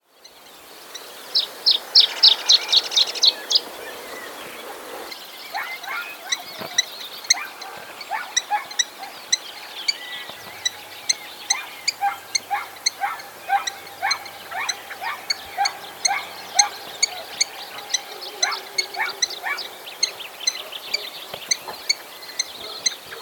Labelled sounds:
Canary Islands Chiffchaff (Phylloscopus canariensis)
- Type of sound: call, song
- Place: Teno (near Los Silos), Santa Cruz de Tenerife, Canarias, Spain
- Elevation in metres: 550
- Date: 2017-04-09 08:26